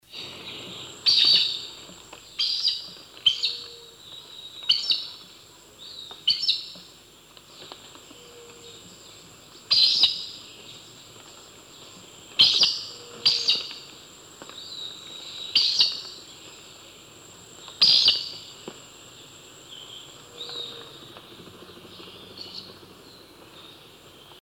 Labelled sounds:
Pale-mandibled Aracari (Pteroglossus erythropygius)
- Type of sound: call
- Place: Los Ríos: 'Río Palenque Science Center', Ecuador
- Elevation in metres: 200
- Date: 1998-01-07 09:00